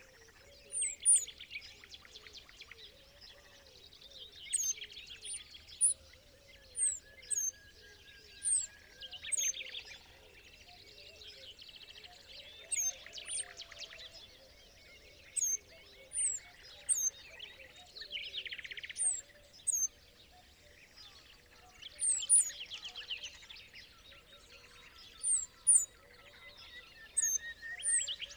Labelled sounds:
Cirl Bunting (Emberiza cirlus)
- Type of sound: call